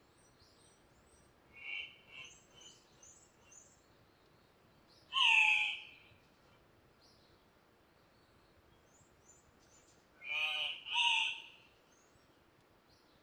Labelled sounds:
Andean Cock-of-the-rock (Rupicola peruvianus)